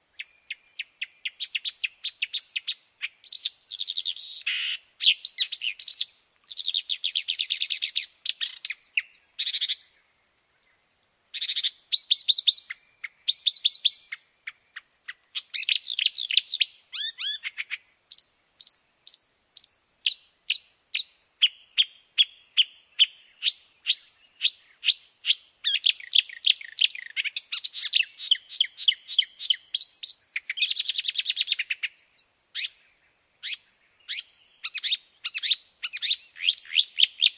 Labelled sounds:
Marsh Warbler (Acrocephalus palustris)